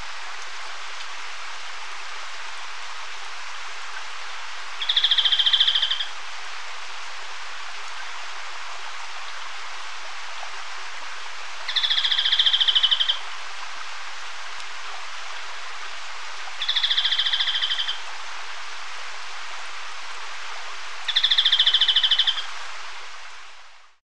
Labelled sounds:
Chusquea Tapaculo (Scytalopus parkeri)
- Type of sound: song